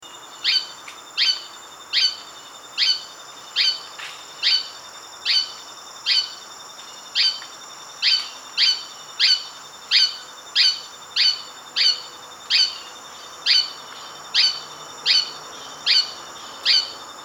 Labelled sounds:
Green Hermit (Phaethornis guy)
- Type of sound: song
- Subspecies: coruscus
- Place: Braulio Carillo NP, San José, Costa Rica
- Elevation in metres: 480
- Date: 2019-01-30